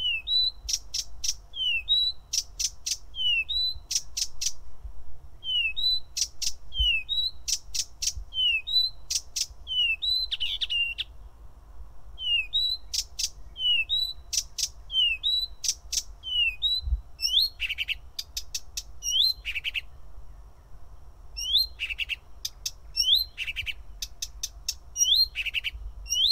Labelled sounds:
Blyth's Reed Warbler (Acrocephalus dumetorum)